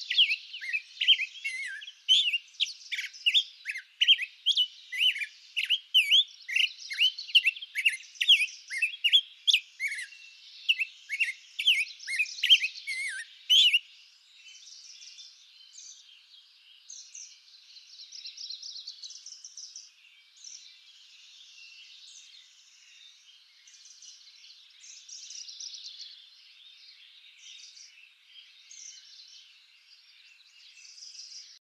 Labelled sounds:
MacGillivray's Warbler (Geothlypis tolmiei)
- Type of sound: song